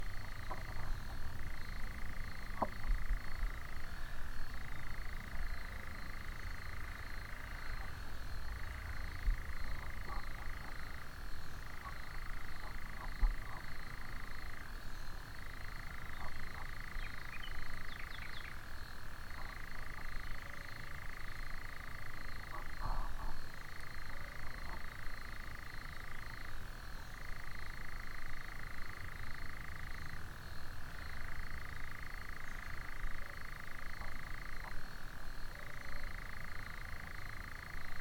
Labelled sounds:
European Nightjar (Caprimulgus europaeus)
- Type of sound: song
- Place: Manziana, Metropolitan City of Rome Capital, Lazio, Italy
- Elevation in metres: 260
- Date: 2023-05-18 21:00